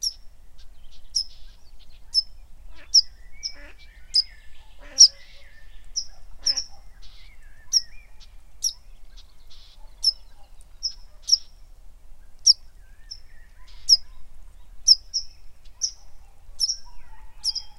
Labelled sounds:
Meadow Pipit (Anthus pratensis)
- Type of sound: alarm call